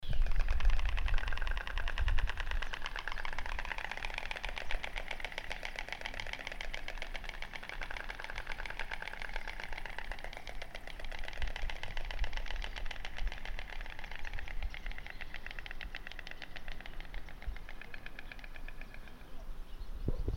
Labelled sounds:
White Stork (Ciconia ciconia)
- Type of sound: song
- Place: Gmina Świątki (near Kwiecewo), olsztyński, warmińsko-mazurskie, Poland
- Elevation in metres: 110
- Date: 2019-07-14 09:30